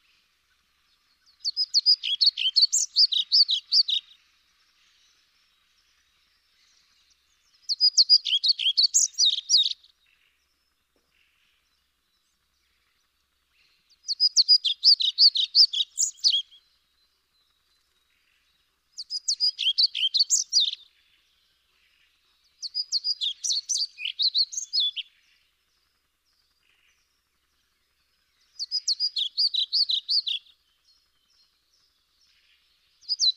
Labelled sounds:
European Pied Flycatcher (Ficedula hypoleuca)
- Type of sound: song